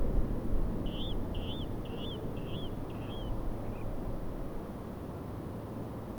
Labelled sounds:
Water Rail (Rallus aquaticus)
- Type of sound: nocturnal flight call
- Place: Marki, Wołomin County, Masovian Voivodeship, Poland
- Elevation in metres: 80
- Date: 2020-06-25 23:30